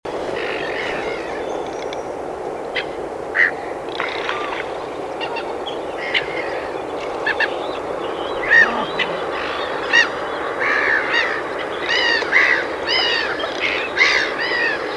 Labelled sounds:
Garganey (Spatula querquedula)
- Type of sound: flight call
- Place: Diùranais, Cataibh, Na Gàidhealtachd, Scotland, United Kingdom
- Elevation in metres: 30
- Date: 2021-04-28 08:05